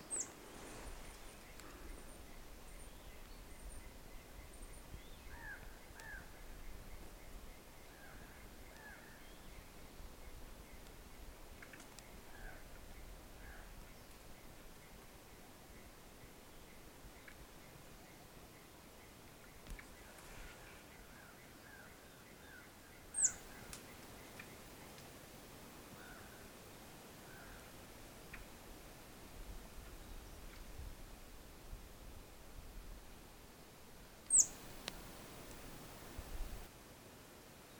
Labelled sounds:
Yemen Thrush (Turdus menachensis)